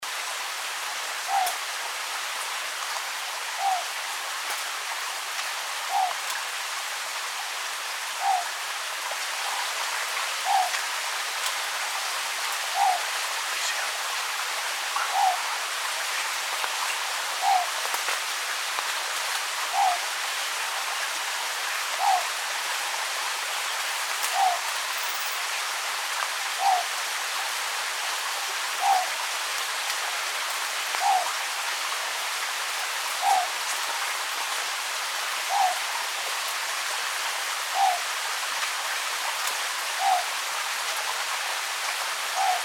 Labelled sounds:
Long-whiskered Owlet (Xenoglaux loweryi)
- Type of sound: song
- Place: Alto Nieva, east of Abra Patricia, San Martín, Peru
- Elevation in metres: 2000
- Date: 2013-07-04 05:00
- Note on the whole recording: Response to playback from a bird perched about 4m up in understory of 10-12m subtropical forest near stream with heavy bamboo component. Bird spent 8-10 min vocalizing while in light without showing any perturbation to light